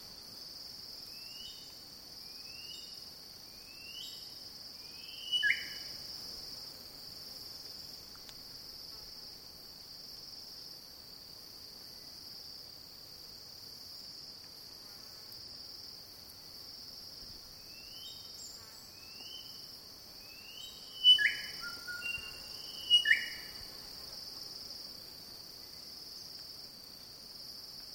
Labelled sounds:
Spangled Drongo (Dicrurus bracteatus)
- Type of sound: song?
- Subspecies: morotensis
- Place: Jalan Logging Besar, East Morotai, Morotai Island, North Maluku, Indonesia
- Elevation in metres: 820
- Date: 2014-07-07 13:38
- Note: 2 birds responding to each other, at the edge of logged/primary forest